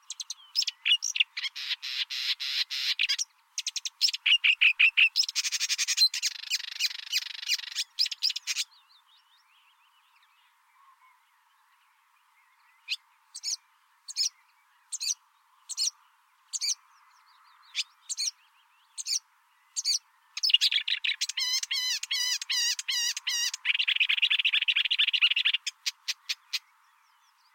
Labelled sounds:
Marsh Warbler (Acrocephalus palustris)
- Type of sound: song